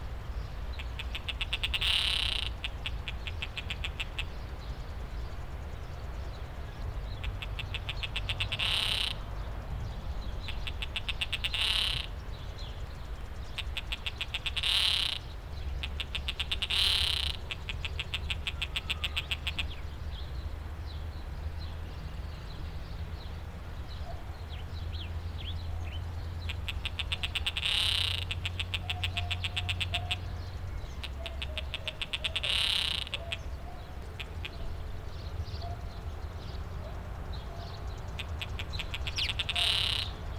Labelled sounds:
Rufous-tailed Plantcutter (Phytotoma rara)
- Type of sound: song